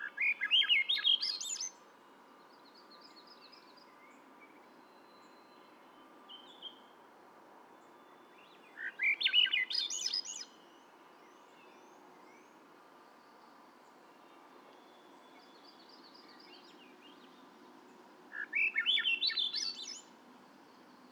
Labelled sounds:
Swainson's Thrush (Catharus ustulatus)
- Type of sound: song